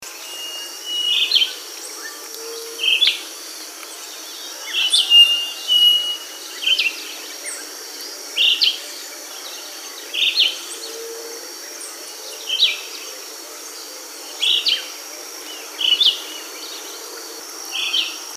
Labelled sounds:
Chivi Vireo (Vireo chivi)
- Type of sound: song
- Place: Barra do Corretinho, Miracema do Tocantins, Tocantins, Brazil
- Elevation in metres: 180
- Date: 2020-12-13 06:30